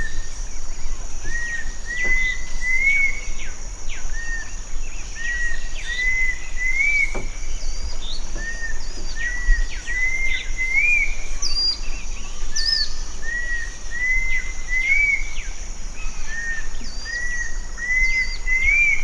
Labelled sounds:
Cinnamon Attila (Attila cinnamomeus)
- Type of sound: song